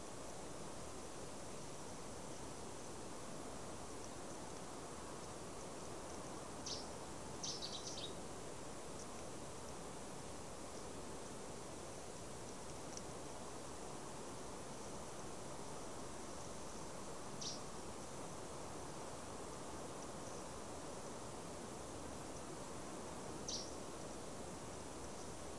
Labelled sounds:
Cetti's Warbler (Cettia cetti)
- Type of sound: song